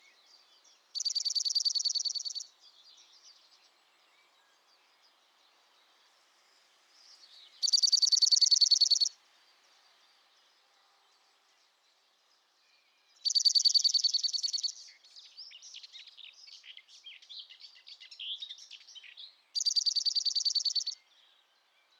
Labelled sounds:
Cirl Bunting (Emberiza cirlus)
- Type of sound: song
- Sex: male
- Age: adult
- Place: Arrondissement de Montbard (near Sainte-Colombe), Côte-d'Or, Bourgogne-Franche-Comté, France
- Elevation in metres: 480
- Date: 2023-05-04 06:55
- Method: in the hand